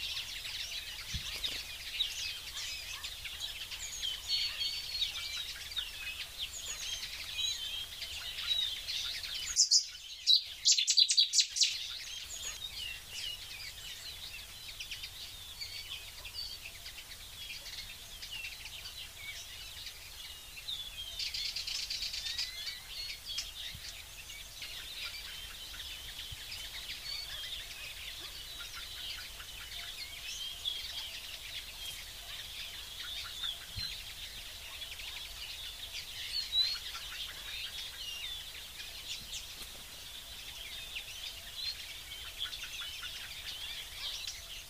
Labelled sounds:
Common Linnet (Linaria cannabina)